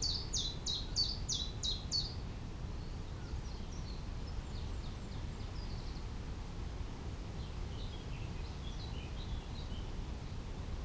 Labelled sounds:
Common Chiffchaff (Phylloscopus collybita)
- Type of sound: song